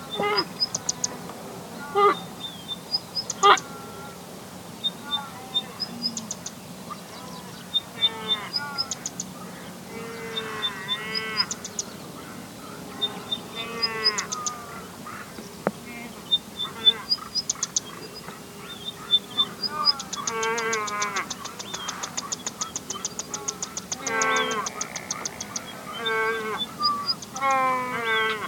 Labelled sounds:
Cloud Cisticola (Cisticola textrix)
- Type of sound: song